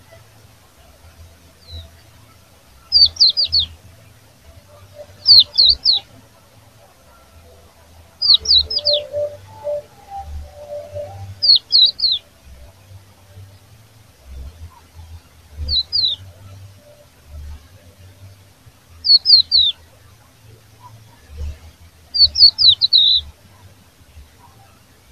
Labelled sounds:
Crested Lark (Galerida cristata)
- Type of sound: call